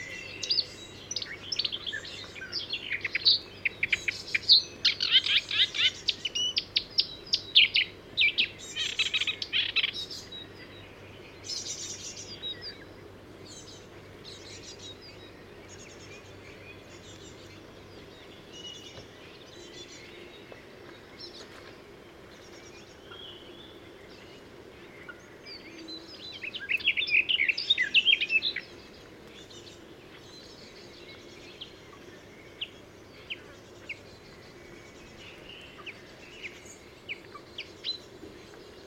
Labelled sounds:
Marsh Warbler (Acrocephalus palustris)
- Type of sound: song